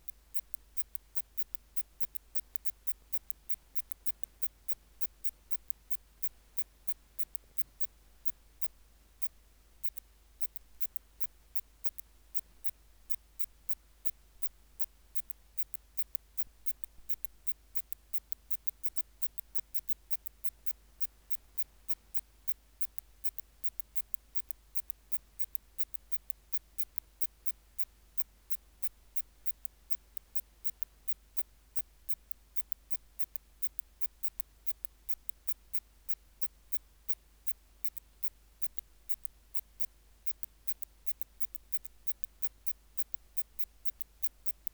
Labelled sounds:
Sickle-bearing Bush-cricket (Phaneroptera falcata)